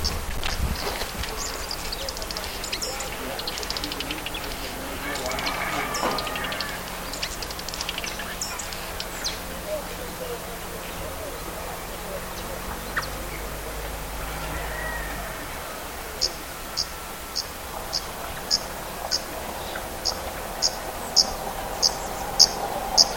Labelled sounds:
Sparkling Violetear (Colibri coruscans)
- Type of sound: call, song
- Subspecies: coruscans
- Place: Cruz Conga, Cajamarca, Peru
- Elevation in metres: 3300
- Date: 2014-05-16 09:00
- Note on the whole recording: From a tree in open pastureland. Song in display flight call from a perch. A bit distant so I've amplified this track